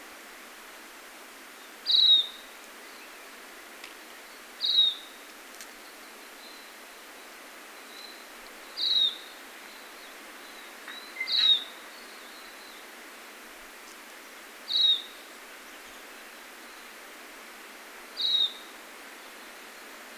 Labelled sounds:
Silvereye (Zosterops lateralis)
- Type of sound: call
- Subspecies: lateralis
- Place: Abel Tasman National Park, Tasman District, Tasman, New Zealand
- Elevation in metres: 0
- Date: 2014-01-02 18:00